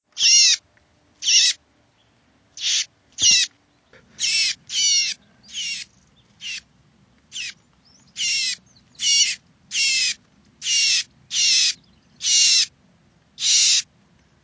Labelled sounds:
Bewick's Wren (Thryomanes bewickii)
- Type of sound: alarm call
- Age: adult
- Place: La Verne, Los Angeles County, California, United States
- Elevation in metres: 420
- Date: 2020-08-09 11:00
- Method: field recording, in the hand
- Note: Alarm calls while I was banding the bird. No injuries